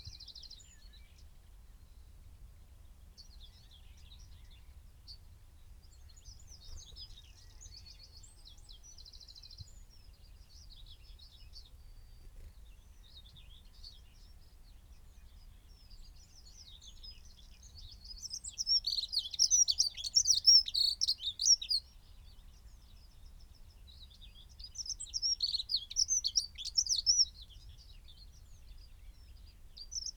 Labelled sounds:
Common Whitethroat (Curruca communis)
- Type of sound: song